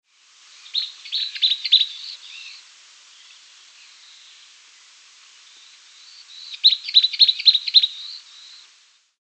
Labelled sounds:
Des Murs's Wiretail (Sylviorthorhynchus desmurii)
- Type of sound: song
- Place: PN Lago Puelo, Chubut, Argentina